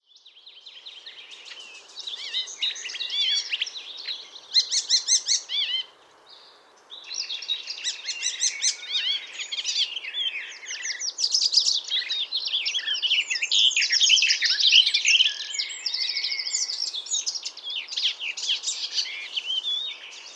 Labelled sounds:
Icterine Warbler (Hippolais icterina)
- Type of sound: song
- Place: Egmond Zuid (near Egmond-Binnen), Bergen, Noord-Holland, Netherlands
- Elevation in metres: 20
- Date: 2020-05-15 6:51